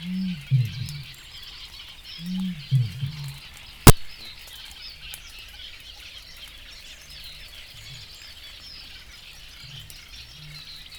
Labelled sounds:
Eurasian Bittern (Botaurus stellaris)
- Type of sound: song